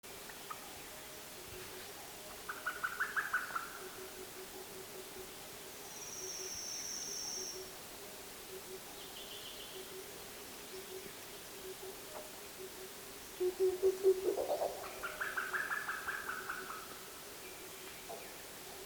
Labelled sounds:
Oriental Cuckoo (Cuculus optatus)
- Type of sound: call, song
- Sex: female, male
- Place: Lazovskiy rayon, Primorskiy kray, Russian Federation
- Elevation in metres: 900
- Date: 2016-06-10 08:30